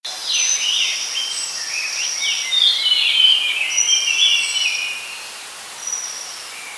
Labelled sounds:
Yellow-throated Woodland Warbler (Phylloscopus ruficapilla)
- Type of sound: song
- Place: Tanzania Ndundulu, Udzungwa Mts, Iringa Region, Tanzania
- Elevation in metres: 1720
- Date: 1991-08-01 06:51